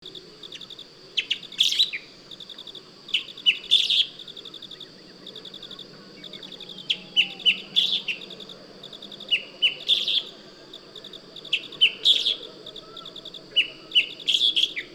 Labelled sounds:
Malagasy Bulbul (Hypsipetes madagascariensis)
- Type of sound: song
- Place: Moramanga, Toamasina, Madagascar
- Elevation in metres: 950
- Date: 2010-11-17 18:00